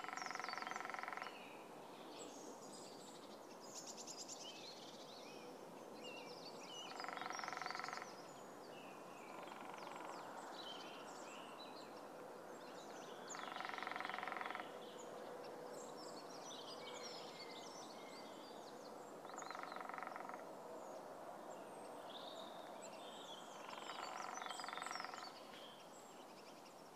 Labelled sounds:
Lesser Spotted Woodpecker (Dryobates minor)